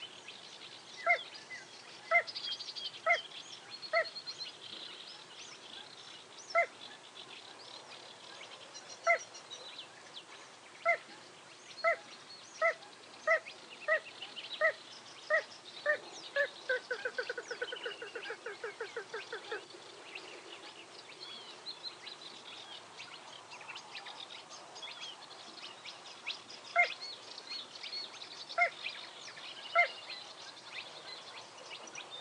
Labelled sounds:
Little Crake (Zapornia parva)
- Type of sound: song